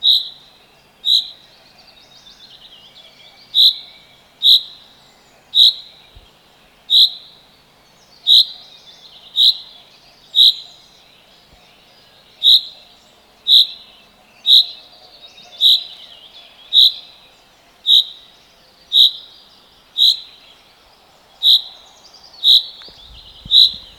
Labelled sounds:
Common Chaffinch (Fringilla coelebs)
- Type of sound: call